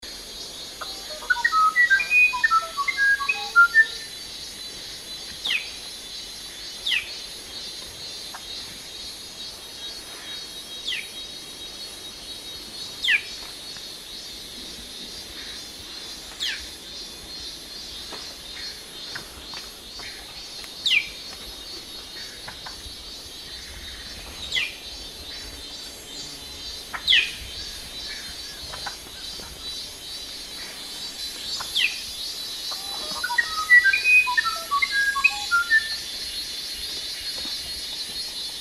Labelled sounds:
Musician Wren (Cyphorhinus arada)
- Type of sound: song
- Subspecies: salvini
- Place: macas, Ecuador
- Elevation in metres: 1150
- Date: 2009-09-27 12:00